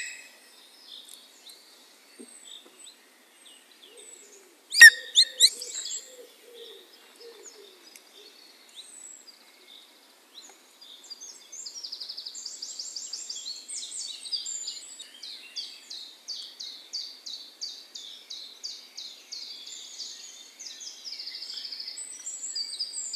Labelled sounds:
Lesser Spotted Eagle (Clanga pomarina)
- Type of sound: call